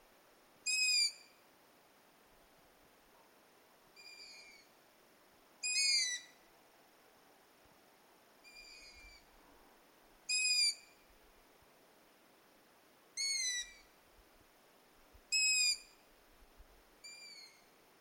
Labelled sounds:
Long-eared Owl (Asio otus)
- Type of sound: call
- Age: juvenile
- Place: Niechorze, Powiat gryficki, Województwo zachodniopomorskie, Poland
- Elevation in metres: 0
- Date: 2018-07-05 01:30